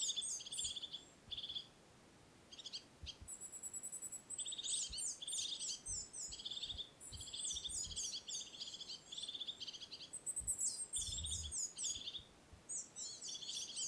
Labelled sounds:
European Crested Tit (Lophophanes cristatus)
- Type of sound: song